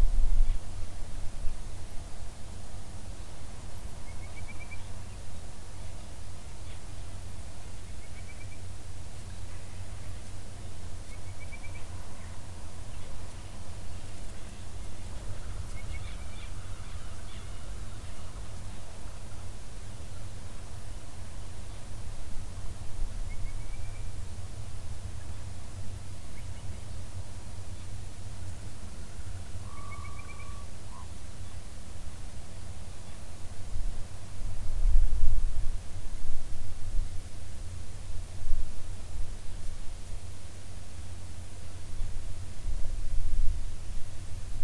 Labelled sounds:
Red-browed Pardalote (Pardalotus rubricatus)
- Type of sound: song